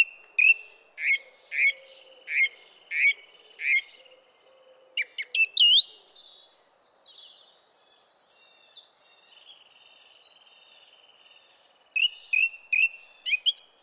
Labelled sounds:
Song Thrush (Turdus philomelos)